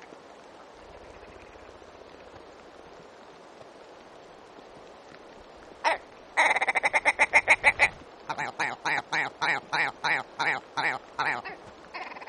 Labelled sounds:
Willow Ptarmigan (Lagopus lagopus)
- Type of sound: call